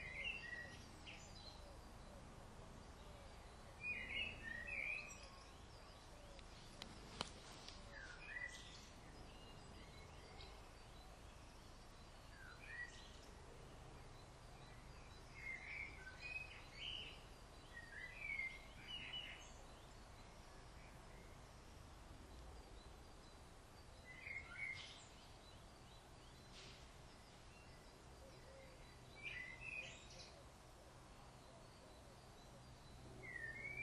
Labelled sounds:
Common Blackbird (Turdus merula)
- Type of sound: song